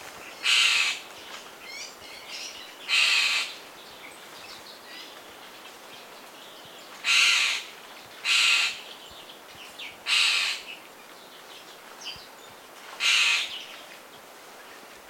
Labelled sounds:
Collared Treepie (Dendrocitta frontalis)
- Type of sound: call
- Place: Sessni Camp, Eaglenest, Arunachal Pradesh, India
- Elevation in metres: 1600
- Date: 2017-03-04 16:00